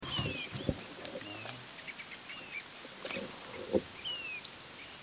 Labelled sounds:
Long-tailed Finch (Poephila acuticauda)
- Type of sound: call
- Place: Nitmiluk, Roper Gulf Region, Northern Territory, Australia
- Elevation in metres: 150
- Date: 2023-07-03 16:30
- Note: A mixed flock of finches were feeding on the ground and roosting in trees. I think this call is a Masked Finch